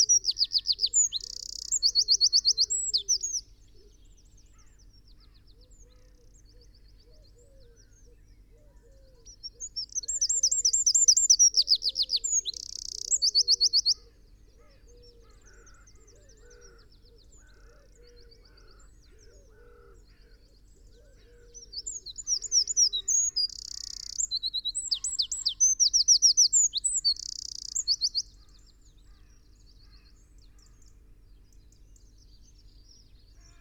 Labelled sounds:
Eurasian Wren (Troglodytes troglodytes)
- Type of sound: song